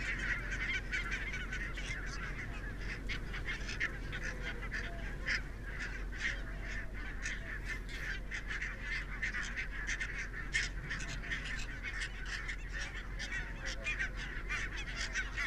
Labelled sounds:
Barnacle Goose (Branta leucopsis)